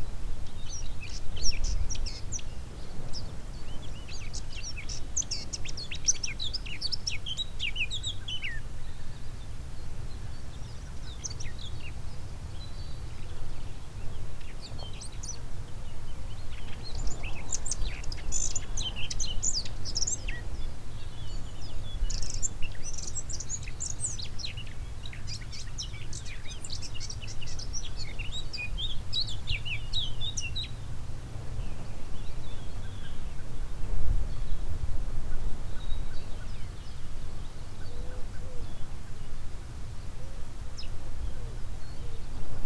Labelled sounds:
Eurasian Blackcap (Sylvia atricapilla)
- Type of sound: song